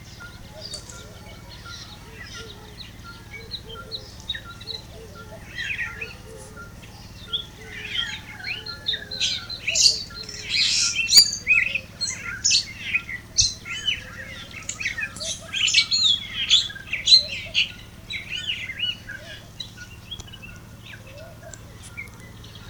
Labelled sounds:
Greater Blue-eared Starling (Lamprotornis chalybaeus)